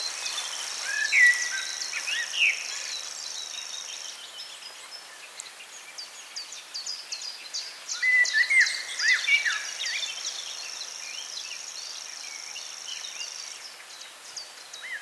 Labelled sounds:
Common Blackbird (Turdus merula)
- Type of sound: song